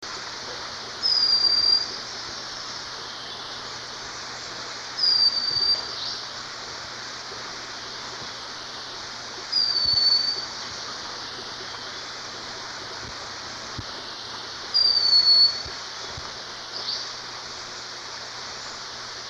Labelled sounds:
Southern Nightingale-Wren (Microcerculus marginatus)
- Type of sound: song
- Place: Estación Biológica Las Cruces, San Vito de Coto Brus, Puntarenas, Costa Rica